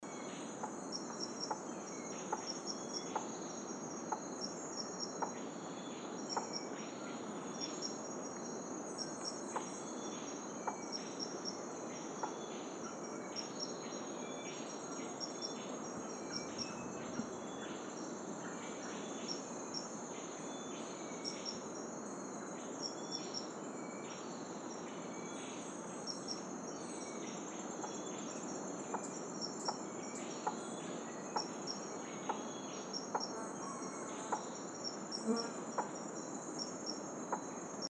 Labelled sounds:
Chestnut-breasted Malkoha (Phaenicophaeus curvirostris)
- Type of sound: call
- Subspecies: oeneicaudus
- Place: North Siberut, Kepulauan Mentawai, West Sumatra, Indonesia
- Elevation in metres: 50
- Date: 2019-08-24 06:23